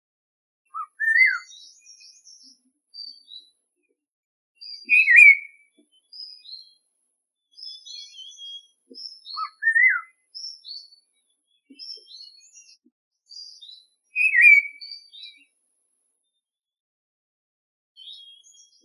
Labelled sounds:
Grey-sided Laughingthrush (Pterorhinus caerulatus)
- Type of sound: song
- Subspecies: caerulatus
- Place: Lama Camp, near Eaglenest WLS, Arunachal Pradesh, India
- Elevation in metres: 2400
- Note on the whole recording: Single, confiding bird which sat on a branch and kept calling